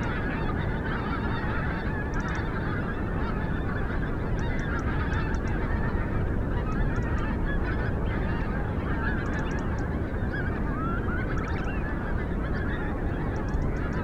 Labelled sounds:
Pink-footed Goose (Anser brachyrhynchus)